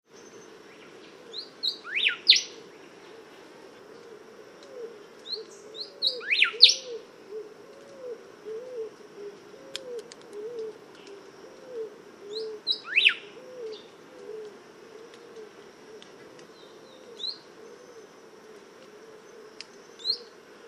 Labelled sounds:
Melanesian Whistler (Pachycephala chlorura)
- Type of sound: call, song
- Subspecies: littayei
- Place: Ouvea, New Caledonia, France
- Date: 2009-06-30